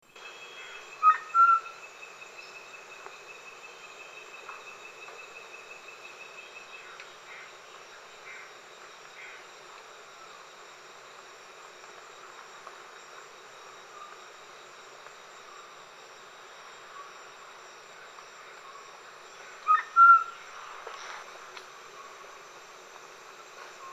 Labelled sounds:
Large-headed Flatbill (Ramphotrigon megacephalum)
- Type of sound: song
- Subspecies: bolivianum
- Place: Purus River, Boca do Acre, State of Amazonas, Brazil
- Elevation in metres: 150
- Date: 2016-05-23 06:30